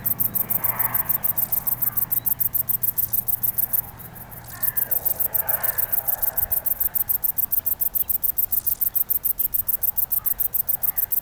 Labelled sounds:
Sepia Bush-cricket (Sepiana sepium)
- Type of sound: calling song